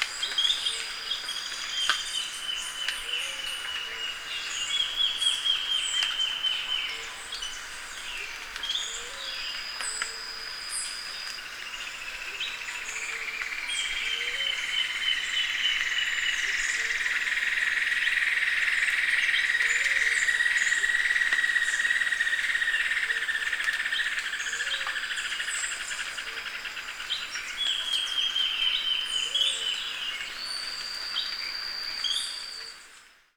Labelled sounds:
Plain-brown Woodcreeper (Dendrocincla fuliginosa)
- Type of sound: song